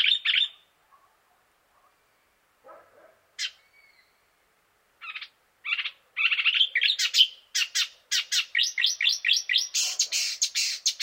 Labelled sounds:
Marsh Warbler (Acrocephalus palustris)
- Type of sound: song